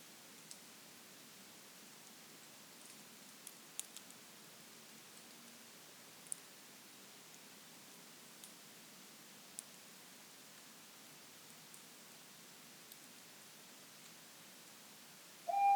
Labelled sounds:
Tawny Owl (Strix aluco)
- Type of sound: song